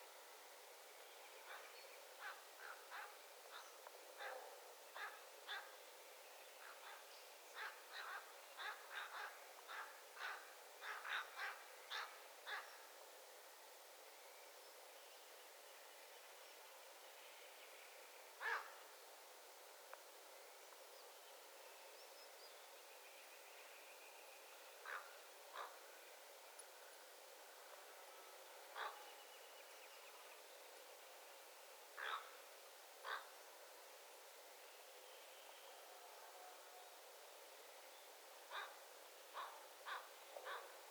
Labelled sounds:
Little Egret (Egretta garzetta)
- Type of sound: nocturnal flight call
- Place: Osona (near Prats de Lluçanès), Barcelona, Catalunya, Spain
- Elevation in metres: 700
- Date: 2021-04-29 01:00